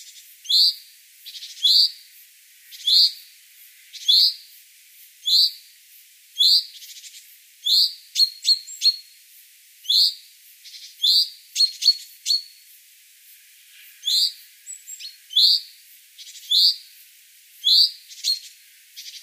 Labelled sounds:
Common Chaffinch (Fringilla coelebs)
- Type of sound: call
- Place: Viellenave-d'Arthez, Pyrénées-Atlantiques, Aquitaine, France
- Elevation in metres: 150
- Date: 2012-07-25 09:00